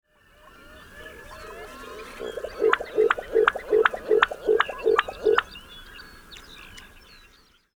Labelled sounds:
Sharp-tailed Sandpiper (Calidris acuminata)
- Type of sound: song
- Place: Lena Delta -- Trofimovsk, Sakha Republic, Russian Federation
- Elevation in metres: 0
- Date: 2017-06-30 23:00
- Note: Ground display from an adult, given about 15 minutes after playback. During the display the bird was perched on fairly dry tundra, and would lift both wings part-way up. It would then flick the wings higher rapidly in time to the clicking notes in the display. This particular display was heard much less often than the flight display, and appeared to be mostly be given at long intervals